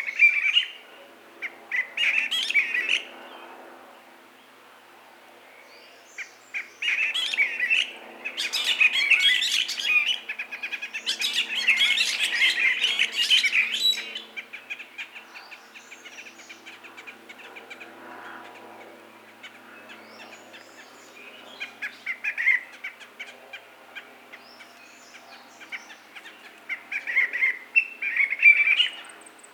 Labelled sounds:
Reunion Bulbul (Hypsipetes borbonicus)